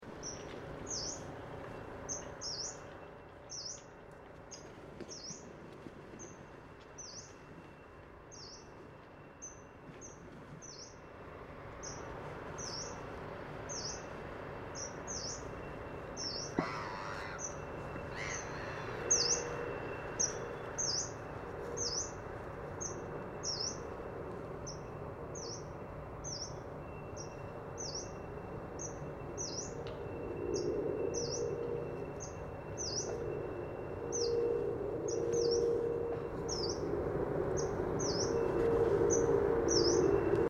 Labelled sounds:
Yellow-browed Warbler (Phylloscopus inornatus)
- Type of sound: call
- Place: Great Britain (near London), Greater London, England, United Kingdom
- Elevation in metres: 10
- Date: 2020-11-29 10:30